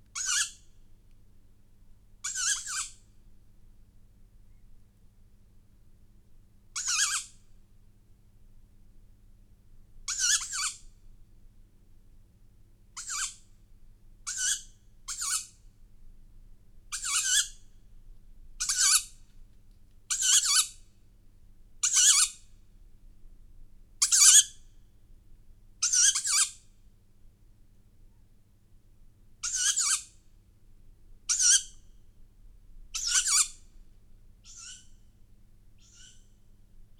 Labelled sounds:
Tawny Owl (Strix aluco)
- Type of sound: call